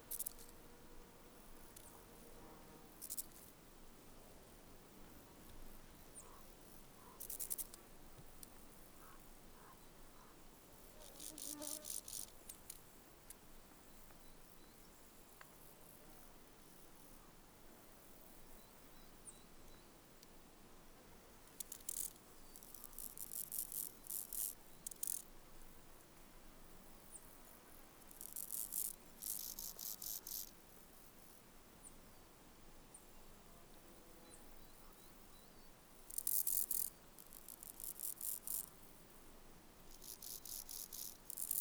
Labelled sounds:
Nymph-like Grasshopper (Chorthippus pulloides)
- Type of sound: calling song